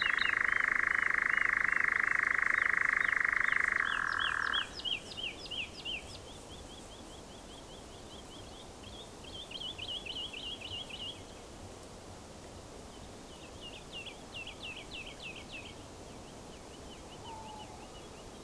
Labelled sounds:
European Nightjar (Caprimulgus europaeus)
- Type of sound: song